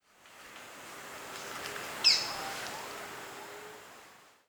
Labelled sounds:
White-browed Piculet (Sasia ochracea)
- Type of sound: call
- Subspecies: reichenowi
- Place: Khlong Suan, Khlong Saeng Wildlife Sanctuary, Suratthani Province, Thailand
- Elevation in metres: 110
- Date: 2016-02-23 09:35